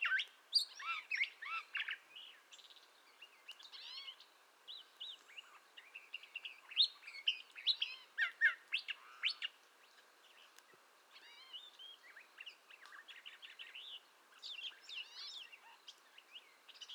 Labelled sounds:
Curve-billed Thrasher (Toxostoma curvirostre)